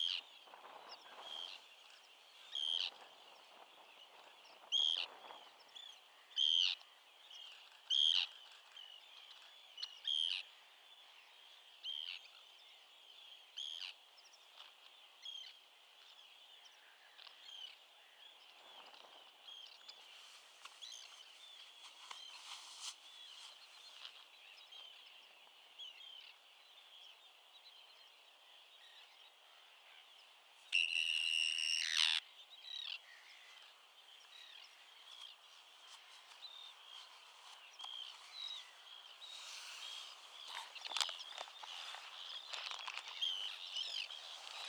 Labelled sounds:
Arctic Tern (Sterna paradisaea)